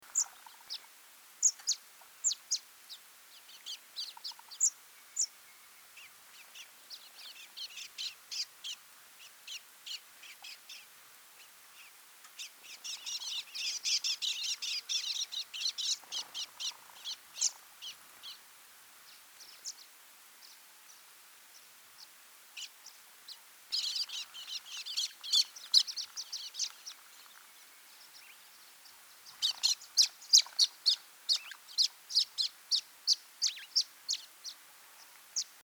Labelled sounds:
Scaly-feathered Weaver (Sporopipes squamifrons)
- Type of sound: call
- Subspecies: squamifrons
- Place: R358 North of Pofadder, South Africa
- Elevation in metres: 700
- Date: 2019-10-26 06:24